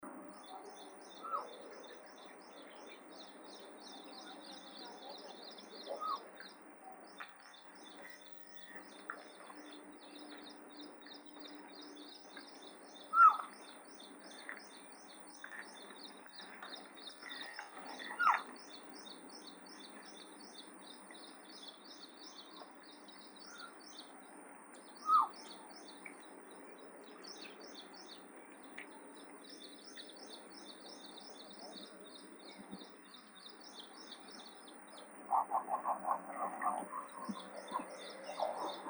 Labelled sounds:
Blue-faced Malkoha (Phaenicophaeus viridirostris)
- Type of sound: flight call, song
- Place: Divar Island, North Goa, Goa, India
- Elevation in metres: 0
- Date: 2021-06-20 10:30
- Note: Song followed by flight call at the end. Seen a pair chasing each other